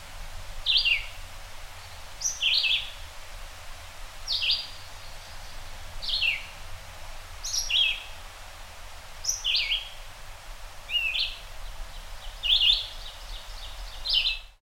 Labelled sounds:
Red-eyed Vireo (Vireo olivaceus)
- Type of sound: song